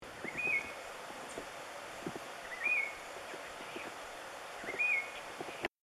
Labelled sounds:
Grey-breasted Wood Wren (Henicorhina leucophrys)
- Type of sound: song
- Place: Ciudad Bolívar, Antioquia, Colombia
- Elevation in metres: 1900
- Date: 2017-02-02 11:00